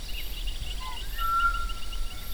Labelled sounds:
Solitary Tinamou (Tinamus solitarius)
- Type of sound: song
- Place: Brejal, Bananal, São Paulo, Brazil
- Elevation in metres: 1200
- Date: 2019-10-29 17:40